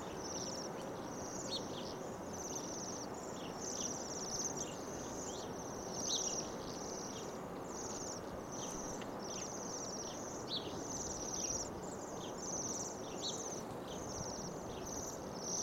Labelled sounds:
Bohemian Waxwing (Bombycilla garrulus)
- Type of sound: call